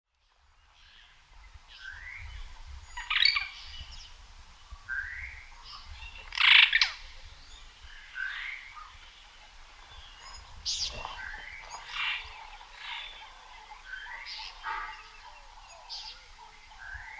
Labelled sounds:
White-browed Sparrow-Weaver (Plocepasser mahali)
- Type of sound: Call
- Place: Tanzania Tarangire National Park, Manyara, Tanzania
- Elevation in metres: 1200
- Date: 2011-11-10 18:01